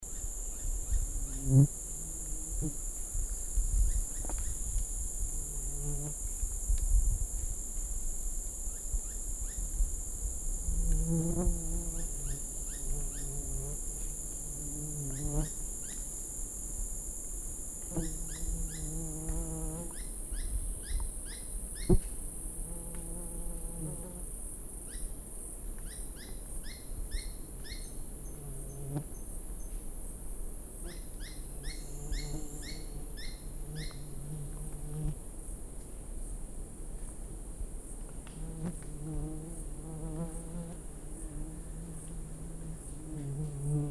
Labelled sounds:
Buff-throated Tody-Tyrant (Hemitriccus rufigularis)
- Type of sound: song
- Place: Nuevo Mundo, Resguardo Indígena Jardín de la Sierra, Orito, Putumayo, Colombia
- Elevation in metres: 1000
- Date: 2016-05-22 14:00